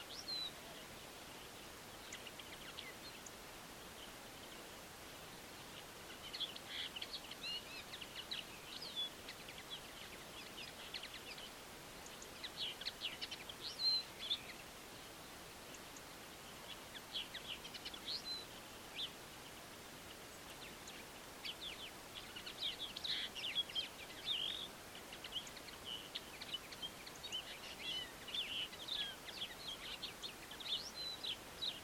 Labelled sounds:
Common Linnet (Linaria cannabina)